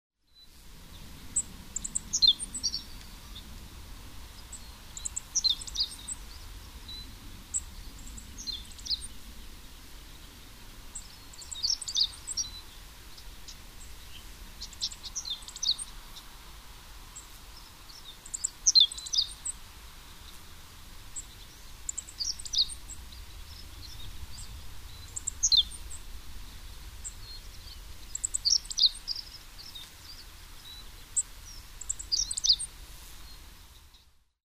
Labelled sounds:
Meadow Bunting (Emberiza cioides)
- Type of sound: song and call
- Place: Ile Alatau NP--Kaskelen Valley, Kazakhstan
- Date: 2023-05-17 09:00